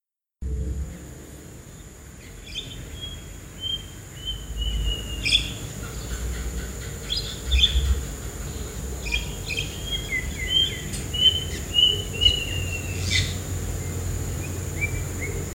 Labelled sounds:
Plaintive Cuckoo (Cacomantis merulinus)
- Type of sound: song
- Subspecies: threnodes
- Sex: male
- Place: Stapok area of Batu Kawa, Bahagian Kuching, Sarawak, Malaysia
- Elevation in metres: 20
- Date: 2018-09-23 07:22
- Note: Bird was well concealed in a large tree, this recording is of the same cut as XC435906, however it was not filtered, but the volume was turned up. In the recording there was also a gecko( probably Hemidactylus platyurus) calling. It is also the same bird as the one in XC435906